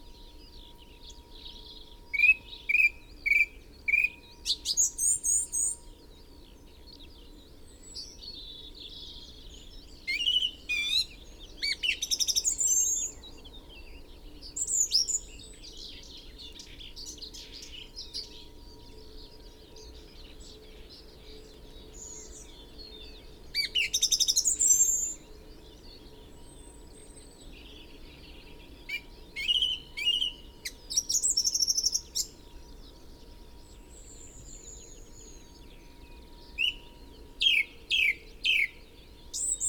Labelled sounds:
Song Thrush (Turdus philomelos)
- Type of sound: song